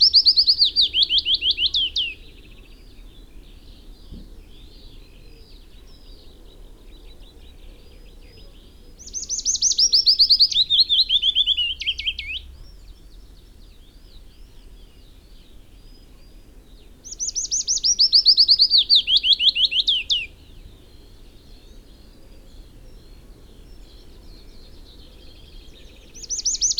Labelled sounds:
Willow Warbler (Phylloscopus trochilus)
- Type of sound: song